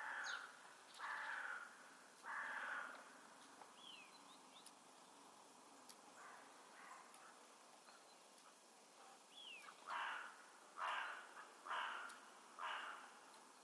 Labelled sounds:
Northern Raven (Corvus corax)
- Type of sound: call